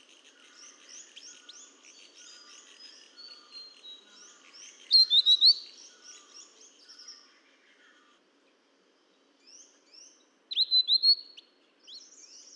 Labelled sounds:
Grey-headed Canary-flycatcher (Culicicapa ceylonensis)
- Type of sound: song